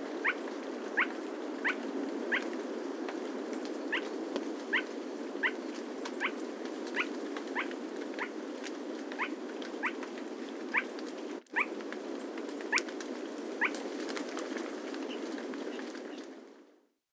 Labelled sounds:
Blackish Tapaculo (Scytalopus latrans)
- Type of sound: call